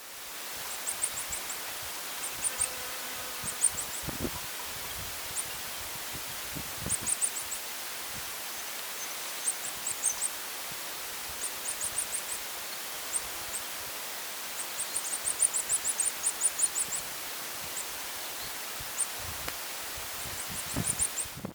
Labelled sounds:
Abyssinian Scimitarbill (Rhinopomastus minor)
- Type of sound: call
- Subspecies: minor
- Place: Qori Jabley area, Woqooyi Galbeed, Somaliland, Somalia
- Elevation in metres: 1100
- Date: 2014-04-04 14:00
- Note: Soft high-pitched contact calls by two adults. Coordinates approximate